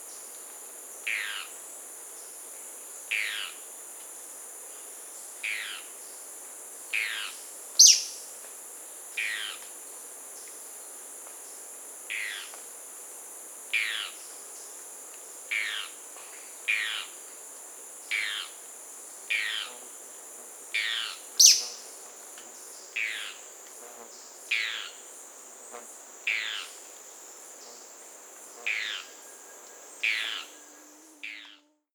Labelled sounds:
Dusky-throated Antshrike (Thamnomanes ardesiacus)
- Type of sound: call
- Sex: male
- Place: Reserva Natural La Isla Escondida, Orito, Putumayo, Colombia
- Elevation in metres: 850
- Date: 2020-12-04 16:30